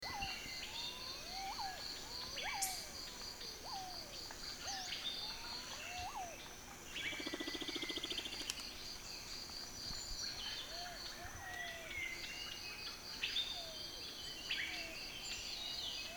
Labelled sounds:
Thick-billed Green Pigeon (Treron curvirostra)
- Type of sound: song, song and display flight
- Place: Sangkrous Preychheu Community Forest, Cambodia
- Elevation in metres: 60
- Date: 2010-11-14 08:15